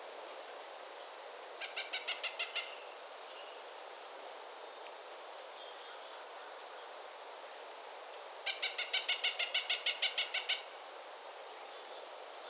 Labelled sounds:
Cooper's Hawk (Accipiter cooperii)
- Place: Fort Snelling Unorganized Territory (near Minneapolis), Hennepin County, Minnesota, United States
- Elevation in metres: 260
- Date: 2023-03-02 14:30